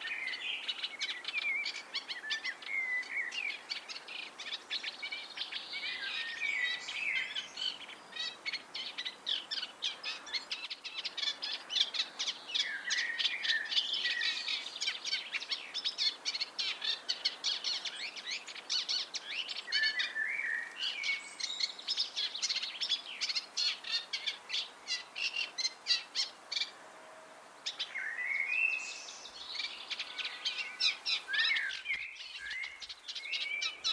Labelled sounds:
Eurasian Reed Warbler (Acrocephalus scirpaceus)
- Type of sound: song